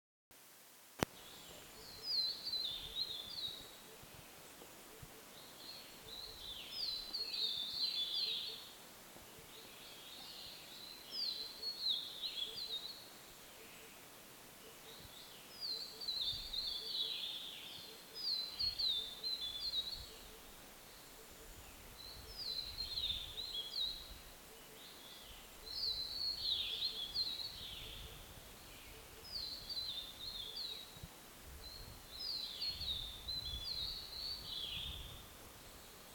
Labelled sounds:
Taiwan Vivid Niltava (Niltava vivida)
- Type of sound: song
- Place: Xiangyang Campground, Taitung County, Taiwan
- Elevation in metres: 2300
- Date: 2022-06-23 05:00